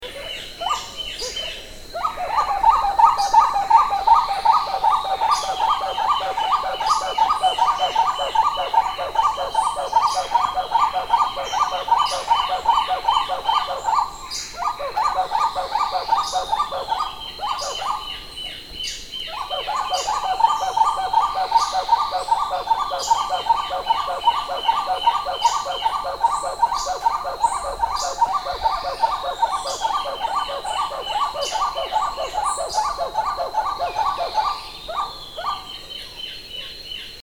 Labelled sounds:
Spot-winged Wood Quail (Odontophorus capueira)
- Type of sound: call, song
- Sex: female, male
- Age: adult
- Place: RPPN Serra Bonita, Camacan-BA, Bahia, Brazil
- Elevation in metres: 800
- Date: 2020-08-02 07:30